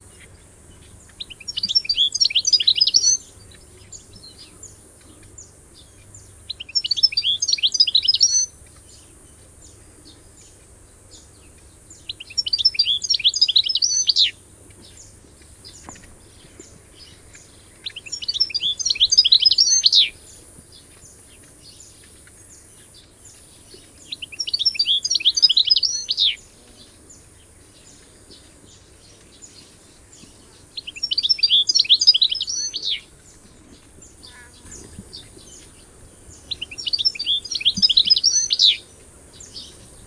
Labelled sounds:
European Goldfinch (Carduelis carduelis)
- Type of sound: song
- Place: Paganico, Grosseto, Italy
- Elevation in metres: 120
- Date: 2009-06-28 13:30